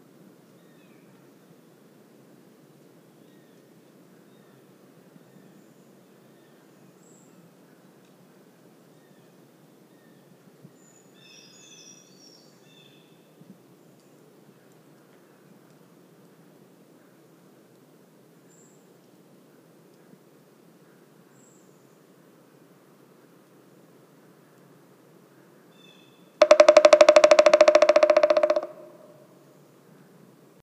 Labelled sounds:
Pileated Woodpecker (Dryocopus pileatus)
- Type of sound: drumming